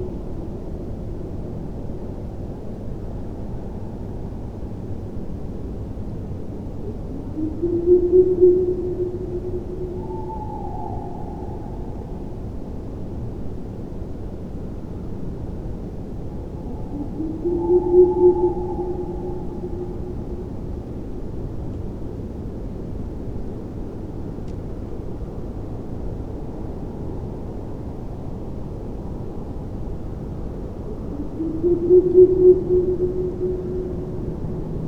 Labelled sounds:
Ural Owl (Strix uralensis)